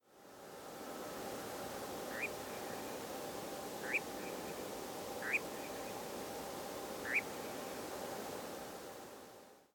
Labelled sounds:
European Nightjar (Caprimulgus europaeus)
- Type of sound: nocturnal flight call
- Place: Tarnos, Landes, Nouvelle-Aquitaine, France
- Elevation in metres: 40
- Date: 2020-07-11 05:31